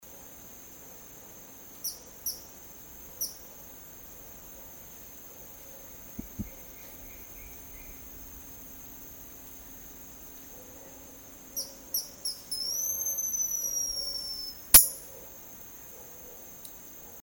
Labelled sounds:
Red-capped Manakin (Ceratopipra mentalis)
- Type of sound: call, song
- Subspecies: ignifera
- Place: Barro Colorado Island - 50 ha plot, Panama
- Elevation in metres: 170
- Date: 2018-04-23 15:00